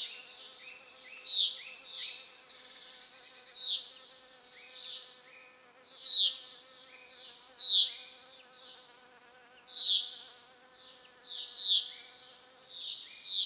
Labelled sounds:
Common Chaffinch (Fringilla coelebs)
- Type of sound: call